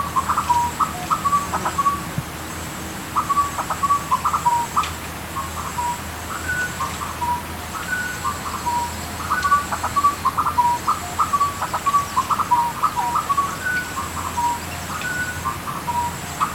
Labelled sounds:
Song Wren (Cyphorhinus phaeocephalus)
- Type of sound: song